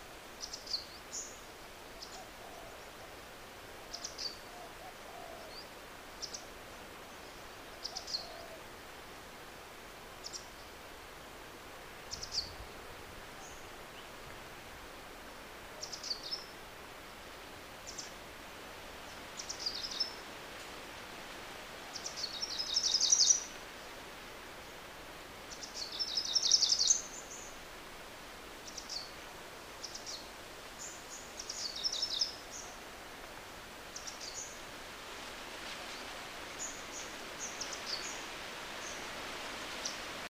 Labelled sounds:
Grey-breasted Prinia (Prinia hodgsonii)